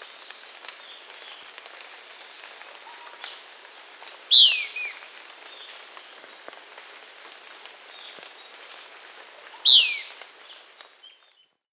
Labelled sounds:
Euler's Flycatcher (Lathrotriccus euleri)
- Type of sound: song